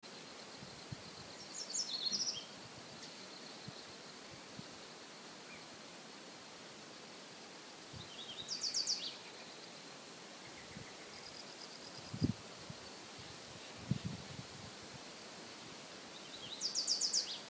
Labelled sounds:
American Yellow Warbler (Setophaga aestiva)
- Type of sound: song
- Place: San Pedro River National Conservation Area (San Pedro House), Cochise County, Arizona, United States
- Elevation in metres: 1200
- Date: 2013-06-03 14:00